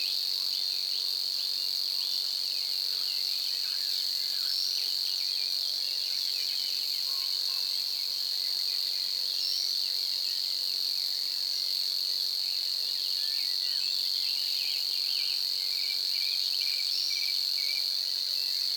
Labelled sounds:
Savi's Warbler (Locustella luscinioides)